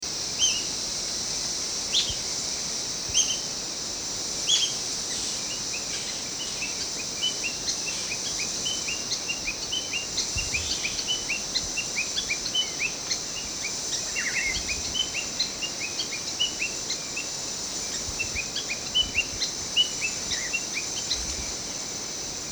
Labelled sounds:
Rennell Fantail (Rhipidura rennelliana)
- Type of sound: song
- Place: Lavungu, Rennell Island, Solomon Islands
- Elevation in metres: 80